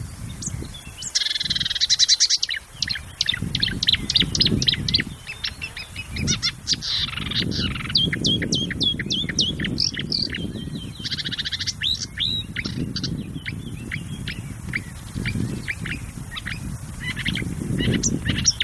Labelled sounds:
Marsh Warbler (Acrocephalus palustris)
- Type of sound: song